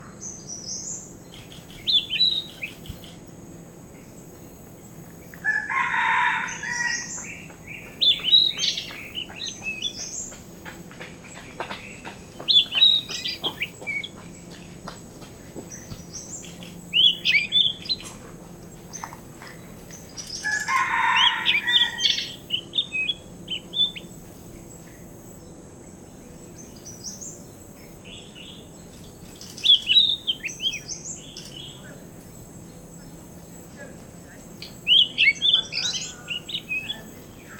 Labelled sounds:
Green-backed Flycatcher (Ficedula elisae)
- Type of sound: song
- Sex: male
- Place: Rifle Range Link, CCNR, Singapore
- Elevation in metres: 50
- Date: 2022-03-20 07:53